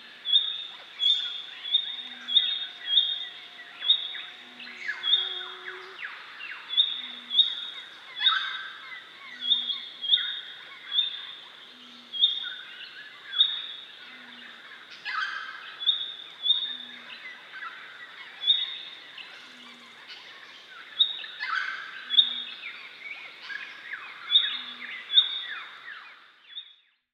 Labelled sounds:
Yellow-tufted Honeyeater (Lichenostomus melanops)
- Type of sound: call